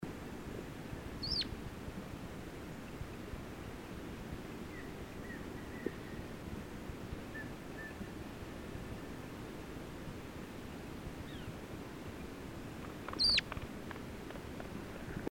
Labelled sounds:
Brown-backed Chat-Tyrant (Ochthoeca fumicolor)
- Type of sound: call
- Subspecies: brunneifrons
- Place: Carchi: Quebrada de Potrerillos, pass on Maldonado road, Ecuador
- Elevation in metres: 3980
- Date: 1990-11-18